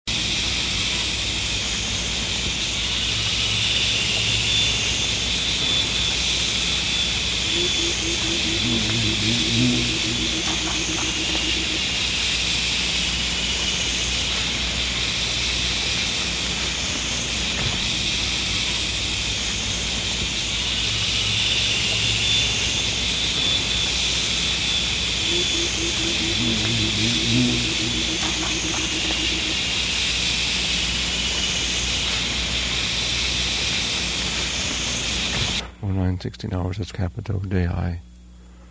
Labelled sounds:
Black-girdled Barbet (Capito dayi)
- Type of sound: song
- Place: Cristalino Jungle Lodge, MT, Brazil
- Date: 2002-07-10 9:16